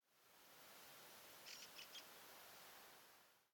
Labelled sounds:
Ring Ouzel (Turdus torquatus)
- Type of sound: nocturnal flight call
- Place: Baix Ebre (near L'Ametlla de Mar), Tarragona, Catalunya, Spain
- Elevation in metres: 20
- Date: 2022-10-20 02:30